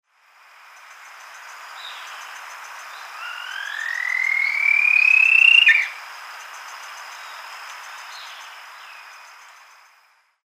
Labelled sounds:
Russet-winged Spadebill (Platyrinchus leucoryphus)
- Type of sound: song
- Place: Retiro Sapucai, Caaguazu, Paraguay
- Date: 2002-11-19